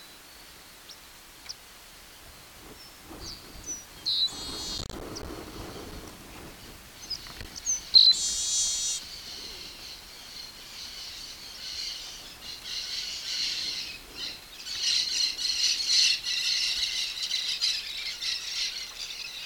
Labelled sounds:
White-browed Blackbird (Leistes superciliaris)